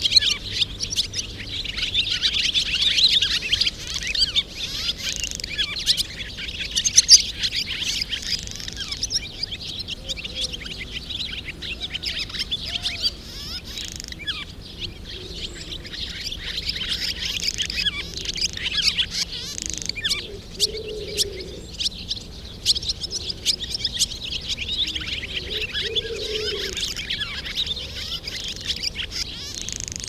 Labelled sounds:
Barn Swallow (Hirundo rustica)